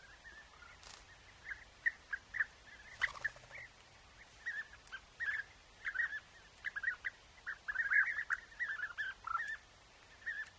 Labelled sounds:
European Bee-eater (Merops apiaster)